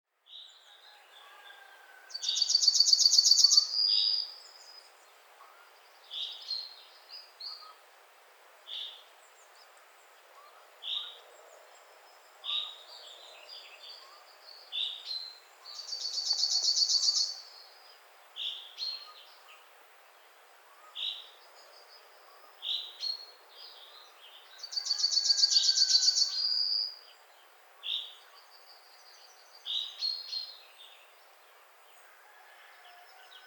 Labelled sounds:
Yellowhammer (Emberiza citrinella)
- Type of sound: song
- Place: Gmina Stupsk (near Jeże), mławski, mazowieckie, Poland
- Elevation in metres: 130
- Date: 2016-07-19 11:00